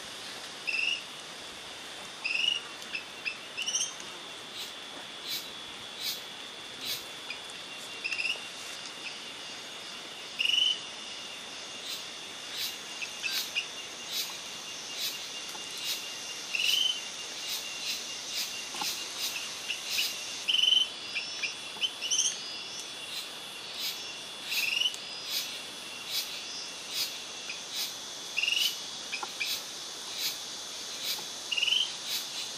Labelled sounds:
Eared Pygmy Tyrant (Myiornis auricularis)
- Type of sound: call, song
- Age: adult
- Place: Fazenda São Miguel, Itajá, Goiás, Brazil
- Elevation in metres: 550
- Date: 2023-10-20 11:13
- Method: in the hand